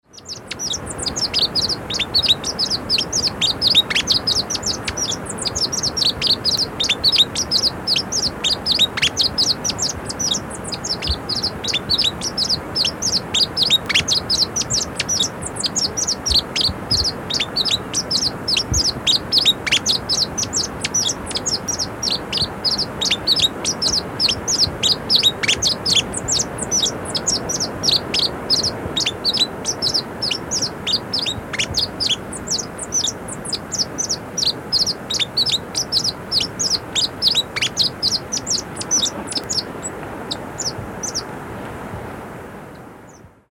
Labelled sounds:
Glossy Flowerpiercer (Diglossa lafresnayii)
- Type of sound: song
- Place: Zamora-Chinchipe: e-slope Cerro Toledo, Ecuador
- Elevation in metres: 3000
- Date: 1996-02-22 06:45